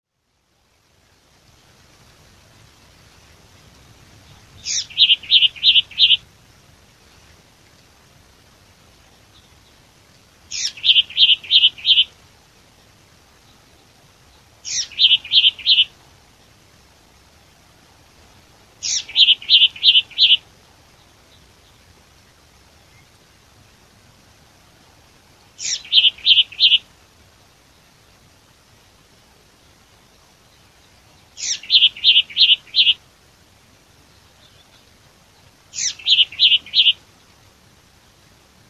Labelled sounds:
Sombre Tit (Poecile lugubris)
- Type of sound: song
- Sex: male
- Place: Belotrup, Strelcha, Pazardzhik Province, Bulgaria
- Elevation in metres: 650
- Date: 2016-02-29 16:49